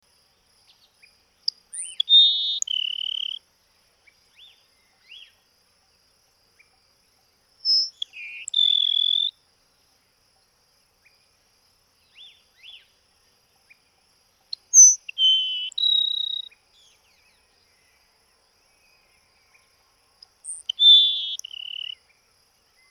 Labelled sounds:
Grassland Sparrow (Ammodramus humeralis)
- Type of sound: song
- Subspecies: xanthornus
- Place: Pampa de San Lorenzo, Riberalta, Beni, Bolivia
- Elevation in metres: 160
- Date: 2013-08-30 07:50